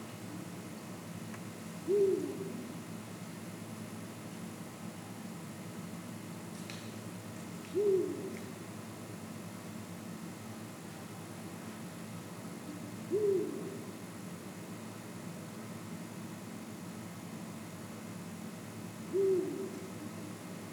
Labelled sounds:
Eurasian Eagle-Owl (Bubo bubo)
- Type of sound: song